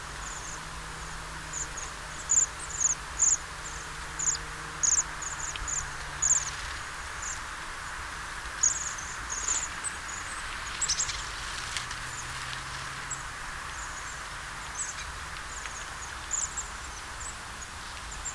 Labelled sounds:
Bohemian Waxwing (Bombycilla garrulus)